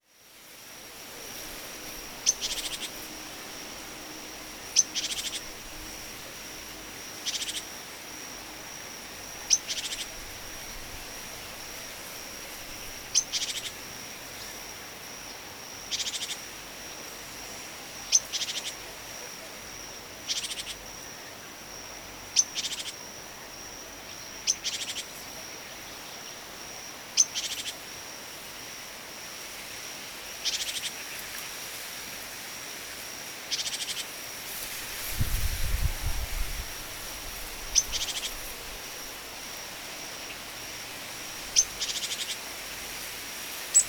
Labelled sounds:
Great Tit (Parus major)
- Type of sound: song
- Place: Marjal dels Moros (Sagunt), Valencia, Comunidad Valenciana, Spain
- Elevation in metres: 0
- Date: 2020-06-17 21:10